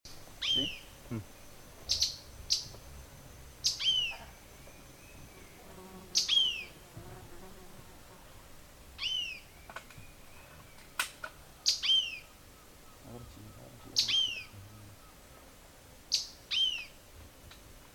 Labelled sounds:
Black-throated Antbird (Myrmophylax atrothorax)
- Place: PNN Chiribiquete, cunaré- Amú, Colombia
- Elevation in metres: 350
- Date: 2001-01-02